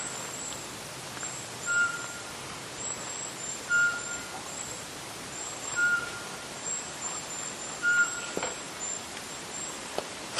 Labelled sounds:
Eurasian Pygmy Owl (Glaucidium passerinum)
- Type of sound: song
- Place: Comuna Mărișel, Județul Cluj, Romania
- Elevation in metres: 1000
- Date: 2020-03-04 15:00